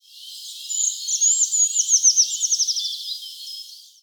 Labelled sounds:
Eurasian Treecreeper (Certhia familiaris)
- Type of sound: song
- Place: Riesewohld, Dithmarschen, Schleswig-Holstein, Germany
- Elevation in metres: 41
- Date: 2007-04-15